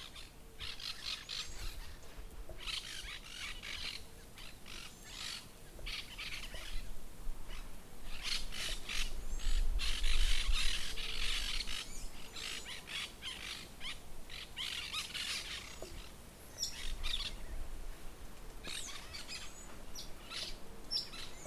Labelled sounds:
Brown-throated Parakeet (Eupsittula pertinax)
- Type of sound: flight call